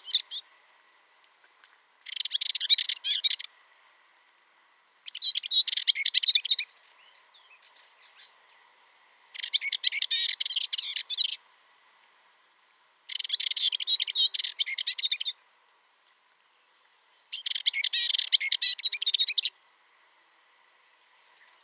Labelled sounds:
Dartford Warbler (Curruca undata)
- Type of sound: song